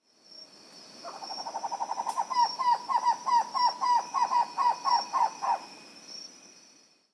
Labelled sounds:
Tropical Screech Owl (Megascops choliba)
- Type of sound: song
- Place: Santa Ana, Provincia de San José (United World College Costa Rica), Costa Rica
- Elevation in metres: 900
- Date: 2021-12-18 04:30